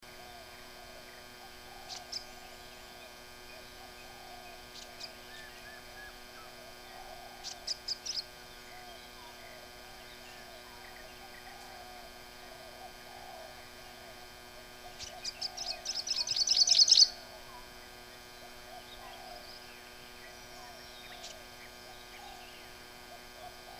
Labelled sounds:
Grey-breasted Prinia (Prinia hodgsonii)
- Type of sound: call, song
- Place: Sorng Rokavorn Community Forest, Oddar Meanchey Province, Cambodia
- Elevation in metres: 60
- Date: 2010-11-27 09:00